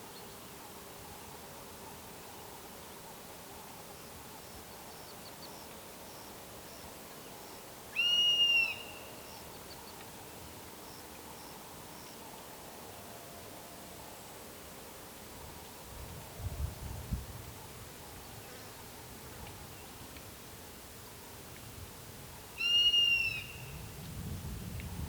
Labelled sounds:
Long-crested Eagle (Lophaetus occipitalis)
- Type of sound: call